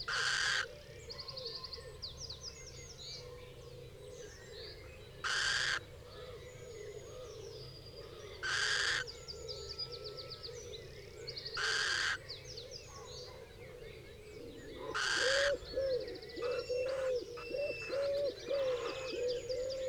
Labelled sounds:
Little Owl (Athene noctua)
- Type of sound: call